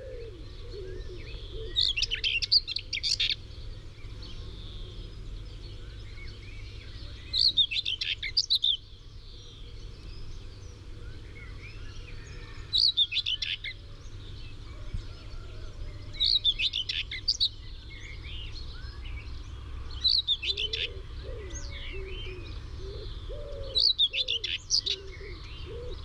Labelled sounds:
Common Whitethroat (Curruca communis)
- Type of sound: song